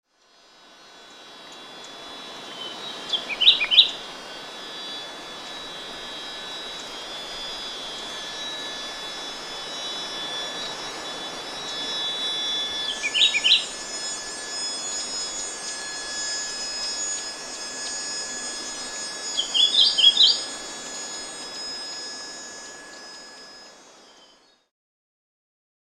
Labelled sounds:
Bianchi's Warbler (Phylloscopus valentini)
- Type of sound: song
- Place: Mount Fansipan, Vietnam
- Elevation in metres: 2800
- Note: Schaffer's